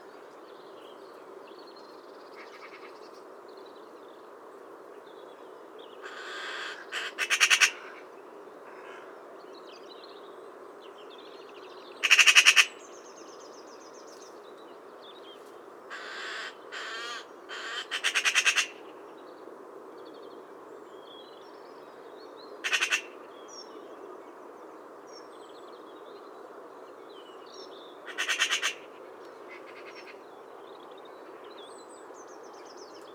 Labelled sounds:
Eurasian Magpie (Pica pica)
- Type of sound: call